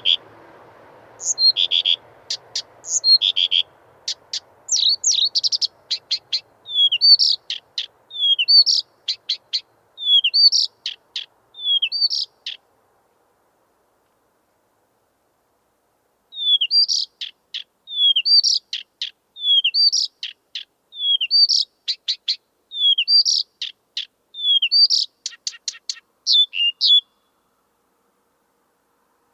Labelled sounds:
Blyth's Reed Warbler (Acrocephalus dumetorum)
- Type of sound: song